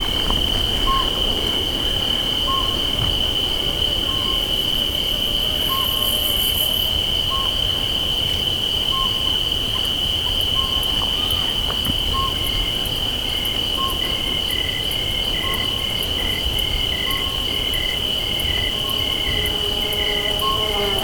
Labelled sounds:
Northern Pygmy Owl (Glaucidium californicum)
- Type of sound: call
- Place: Mt. Gleason Road mile 4, San Gabriel Mountains, Los Angeles County, California, United States
- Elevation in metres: 1700
- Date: 2018-07-20 20:24